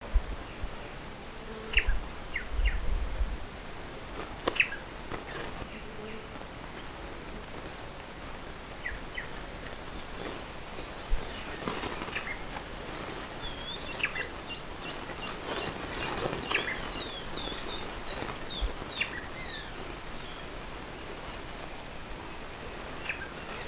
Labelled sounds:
Brownish Elaenia (Elaenia pelzelni)
- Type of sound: song
- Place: Itapiranga, Amazonas, Brazil
- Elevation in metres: 10
- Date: 2016-07-02 08:30